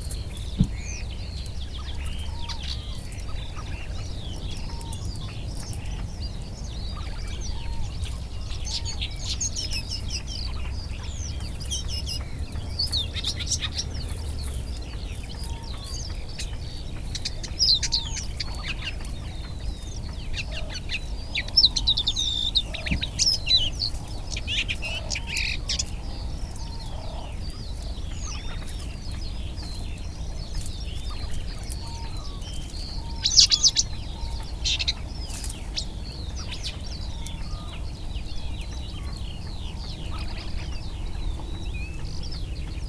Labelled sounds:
Paddyfield Warbler (Acrocephalus agricola)
- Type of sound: song